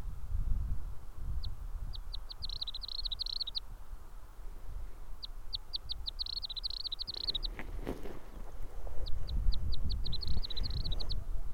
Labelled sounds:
Buff-winged Cinclodes (Cinclodes fuscus)
- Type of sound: song